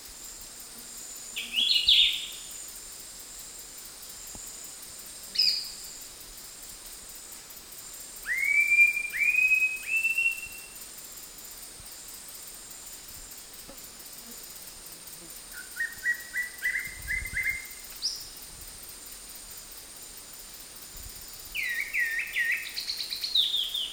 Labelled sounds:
Lawrence's Thrush (Turdus lawrencii)
- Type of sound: song